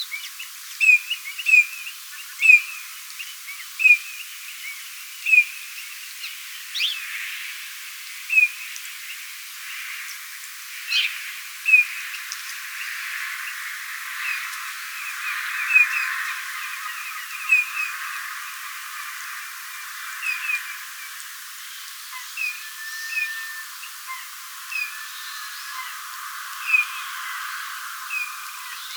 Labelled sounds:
Eurasian Bullfinch (Pyrrhula pyrrhula)
- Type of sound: call
- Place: Straumsbukta SNI, Norway
- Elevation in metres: 10
- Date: 2021-04-25 06:00